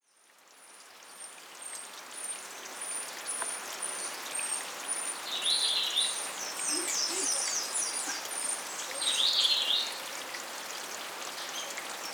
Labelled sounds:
Olive-striped Flycatcher (Mionectes olivaceus)
- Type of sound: song
- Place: Antioquia, Municipio de Yarumal, Vereda Corcovado, carretera entre el Alto de Ventanas y el Cedro, Finca Villa Nueva., Colombia
- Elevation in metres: 2100
- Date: 2013-05-24 12:15